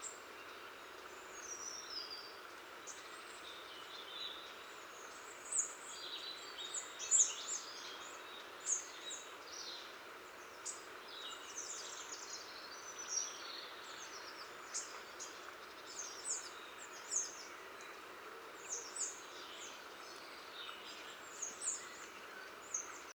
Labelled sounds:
Hawfinch (Coccothraustes coccothraustes)
- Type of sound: call